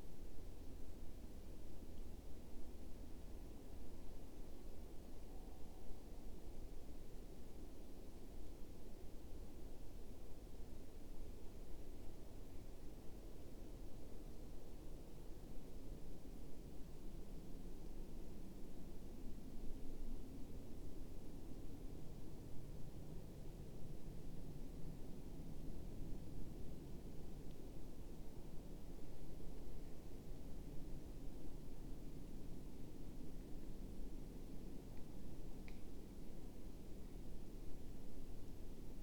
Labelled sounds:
Great Grey Owl (Strix nebulosa)
- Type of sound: song